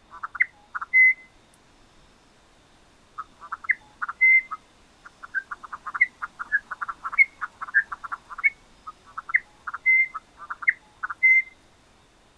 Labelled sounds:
Song Wren (Cyphorhinus phaeocephalus)